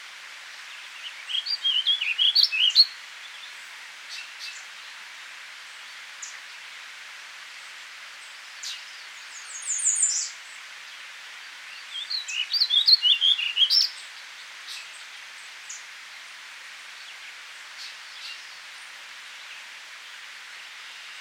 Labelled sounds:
Warbling Vireo (Vireo gilvus)
- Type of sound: song